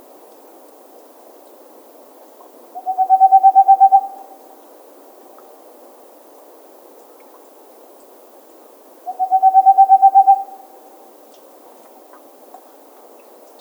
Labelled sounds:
Boreal Owl (Aegolius funereus)
- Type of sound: song